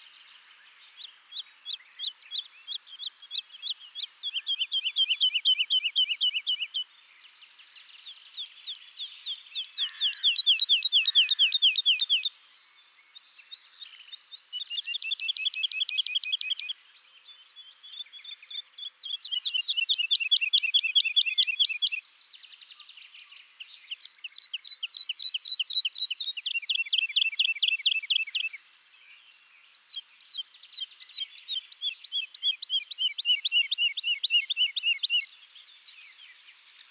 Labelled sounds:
Woodlark (Lullula arborea)
- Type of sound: song